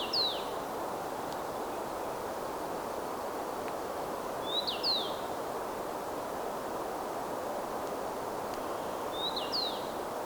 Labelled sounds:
Common Rosefinch (Carpodacus erythrinus)
- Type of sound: song